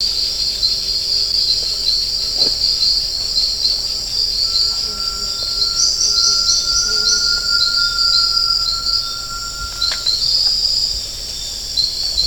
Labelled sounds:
Brazilian Tinamou (Crypturellus strigulosus)
- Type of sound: Song
- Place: Fazenda Rancho Grande, Rondonia, Brazil
- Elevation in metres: 200
- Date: 1993-11-11